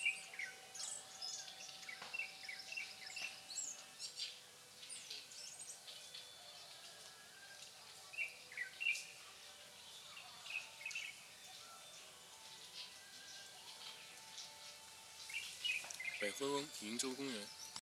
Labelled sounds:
Asian Brown Flycatcher (Muscicapa dauurica)
- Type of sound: subsong